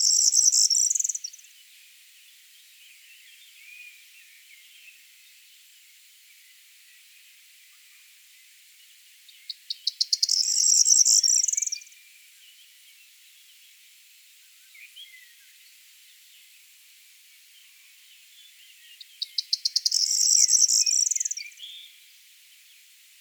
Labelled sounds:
Corn Bunting (Emberiza calandra)
- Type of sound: song